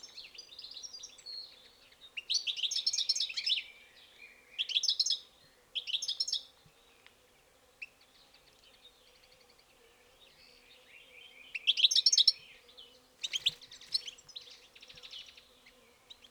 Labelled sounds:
European Goldfinch (Carduelis carduelis)
- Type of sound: song
- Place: Province de Boulemane, Fès-Meknès, Morocco
- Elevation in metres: 1800
- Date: 2019-05-14 07:45